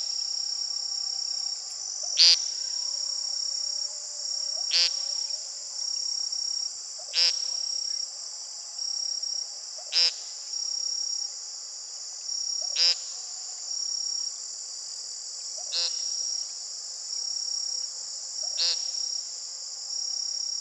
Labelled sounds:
American Woodcock (Scolopax minor)
- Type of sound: song